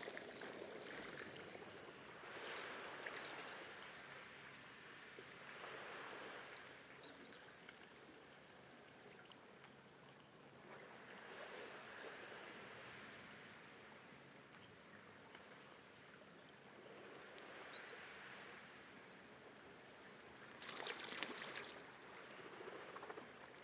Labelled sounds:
Black Guillemot (Cepphus grylle)